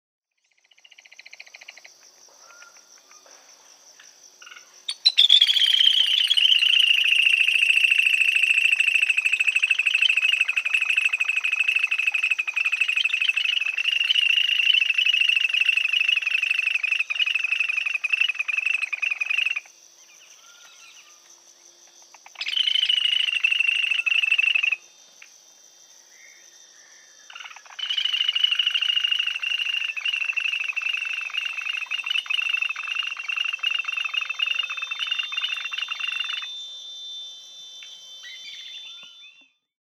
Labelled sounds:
Russet-crowned Crake (Rufirallus viridis)
- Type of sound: song
- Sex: female, male
- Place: Senador Guiomard, Acre, Brazil
- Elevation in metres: 180
- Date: 2013-07-13 08:00